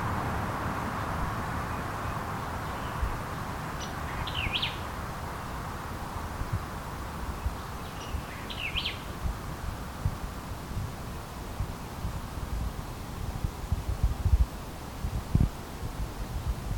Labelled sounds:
White-eyed Vireo (Vireo griseus)
- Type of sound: song